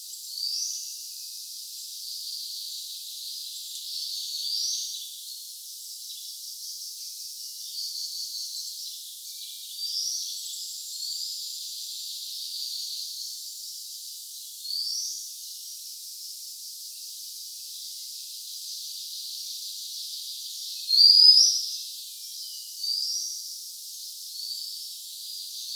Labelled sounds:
Chapin's Apalis (Apalis chapini)
- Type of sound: song
- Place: Nyamigado camp (and day trips from here), Mafwemiro forest, Mpwapwa, Dodoma Region, Tanzania
- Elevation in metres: 1996
- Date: 2019-06-16 06:37
- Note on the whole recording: Volume increase and an aggressive high pass applied using Audacity